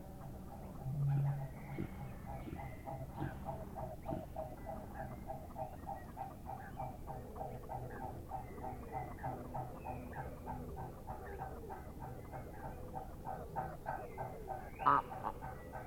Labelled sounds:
Eurasian Bittern (Botaurus stellaris)
- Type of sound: song